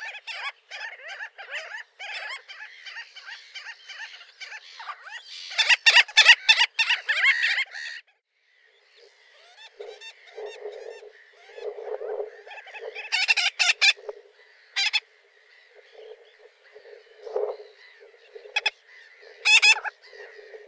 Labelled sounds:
Gull-billed Tern (Gelochelidon nilotica)